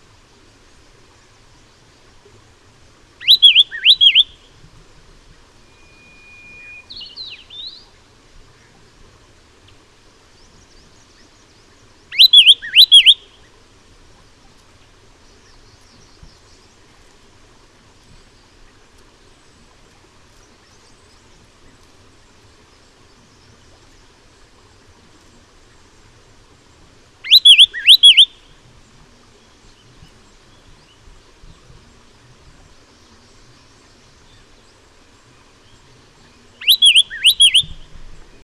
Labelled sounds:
Tawny-breasted Wren-Babbler (Spelaeornis longicaudatus)
- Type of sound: song